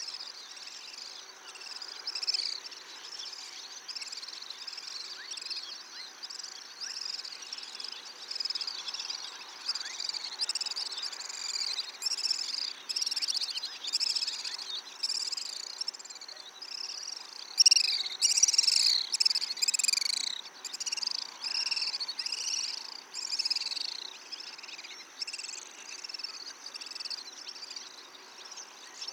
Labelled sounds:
House Swift (Apus nipalensis)
- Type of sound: call